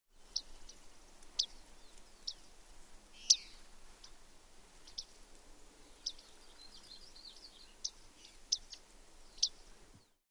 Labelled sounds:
Goldman's Warbler (Setophaga goldmani)
- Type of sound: call
- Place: Chiabal, Huehuetenango, Guatemala
- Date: 2024-02-16 07:00